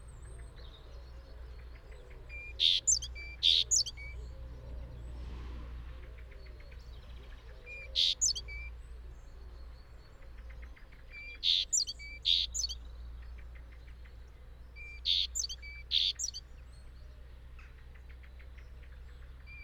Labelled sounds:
Great Tit (Parus major)
- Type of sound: call